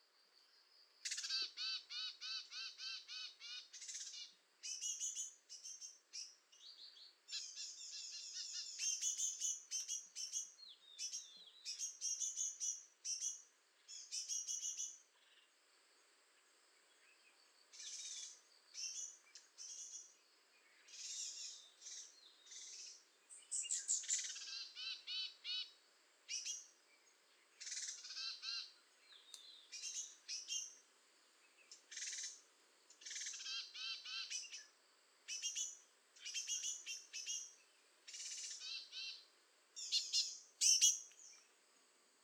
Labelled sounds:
White-bellied Erpornis (Erpornis zantholeuca)
- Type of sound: call